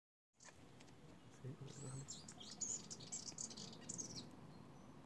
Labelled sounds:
Moltoni's Warbler (Curruca subalpina)
- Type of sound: song
- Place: Villasalto, Provincia di Cagliari, Sardegna, Italy
- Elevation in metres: 90
- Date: 2017-04-20 12:00